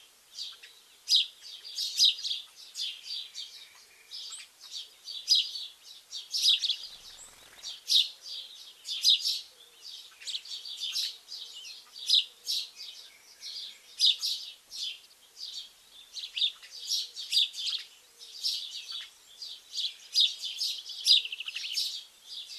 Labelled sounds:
House Sparrow (Passer domesticus)